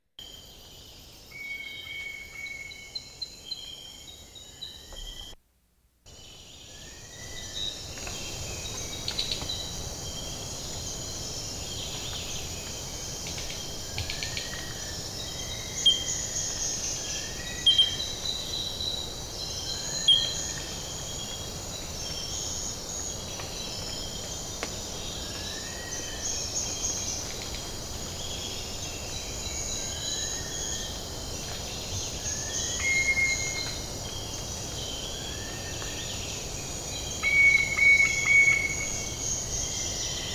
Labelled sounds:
Ringed Woodpecker (Celeus torquatus)
- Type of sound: song
- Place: Caquetá, Solano, PNN Chiribiquete, Cuñaré, Colombia
- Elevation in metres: 350
- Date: 2000-01-11